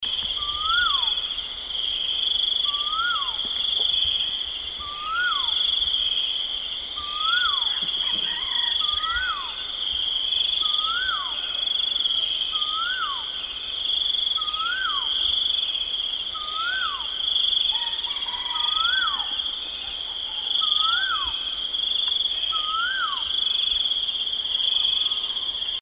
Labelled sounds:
Asian Koel (Eudynamys scolopaceus)
- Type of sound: song
- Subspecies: malayanus
- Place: Samarn Bird Camp, Phetchaburi, Thailand
- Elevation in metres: 250
- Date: 2012-01-24
- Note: Singing in the darkness before dawn, probably a domestic chicken though we did hear wild ones here too